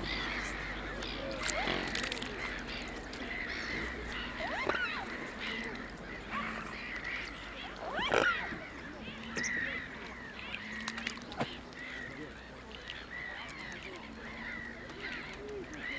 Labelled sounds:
Mute Swan (Cygnus olor)
- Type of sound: call